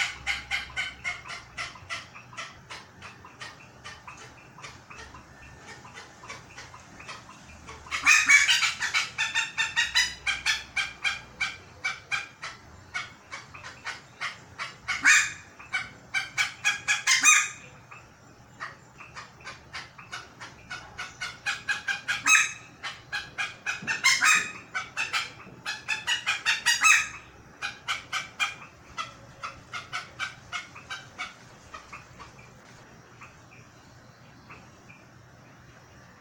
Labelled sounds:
Grey-cowled Wood Rail (Aramides cajaneus)
- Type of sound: call